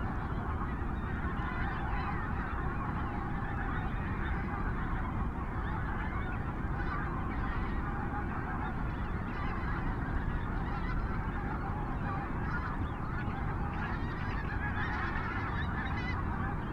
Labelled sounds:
Pink-footed Goose (Anser brachyrhynchus)